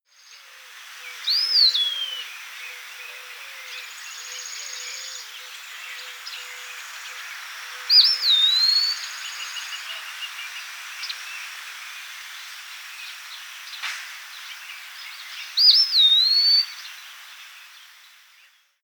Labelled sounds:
Eastern Wood Pewee (Contopus virens)
- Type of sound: song
- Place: Texas: Kinney County; 26.1 km NE Brackettville, Miguel Canyon, United States
- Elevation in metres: 415
- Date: 2015-05-07 07:30